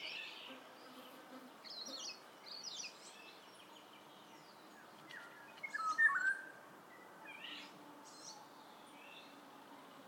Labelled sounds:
Eurasian Golden Oriole (Oriolus oriolus)